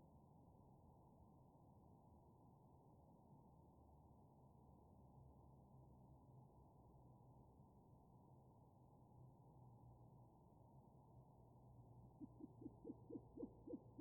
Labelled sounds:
Mottled Owl (Strix virgata)